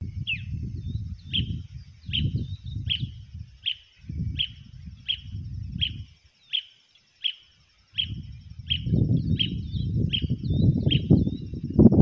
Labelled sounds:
Lesser Honeyguide (Indicator minor)
- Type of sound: song
- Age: adult
- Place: Mandegee farm, oloitoktok, Kenya
- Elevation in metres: 1500
- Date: 2020-11-11 10:42
- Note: bird seen perched in between branches